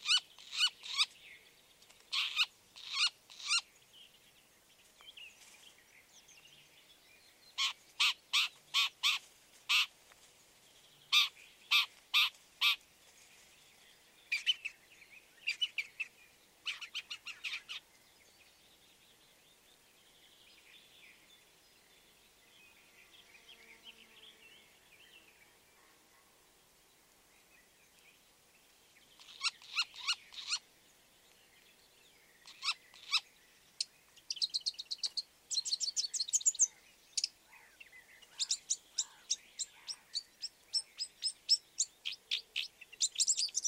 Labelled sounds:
Red-backed Shrike (Lanius collurio)